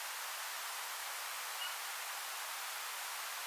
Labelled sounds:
Little Owl (Athene noctua)
- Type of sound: call
- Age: adult
- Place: Sierra Oeste (near Fresnedillas de la Oliva), Madrid, Comunidad de Madrid, Spain
- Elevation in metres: 900
- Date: 2020-04-08 05:30
- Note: Just one call. High pass filter @ 0.5kHz, then Noise reduction applied, then Amplified